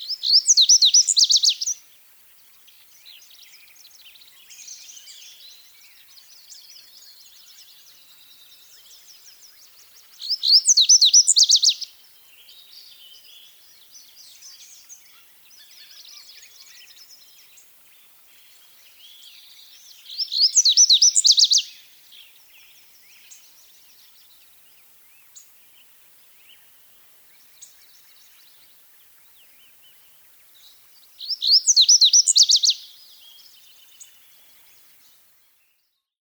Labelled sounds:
Lazuli Bunting (Passerina amoena)
- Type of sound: song